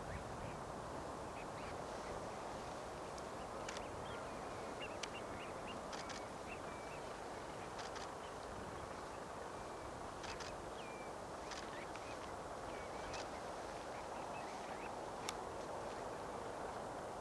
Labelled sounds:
Dunlin (Calidris alpina)